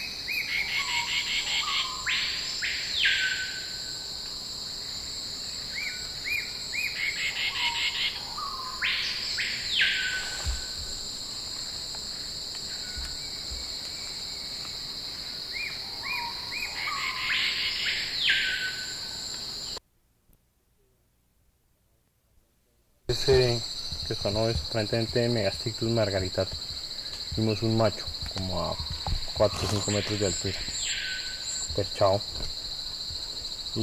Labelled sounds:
Pearly Antshrike (Megastictus margaritatus)